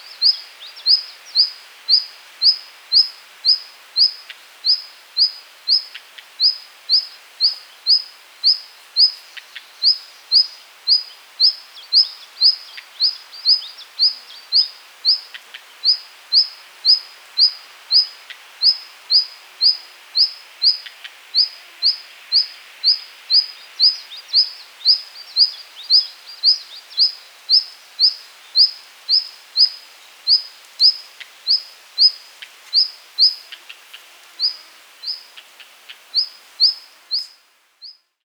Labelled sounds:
Red-flanked Bluetail (Tarsiger cyanurus)
- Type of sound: call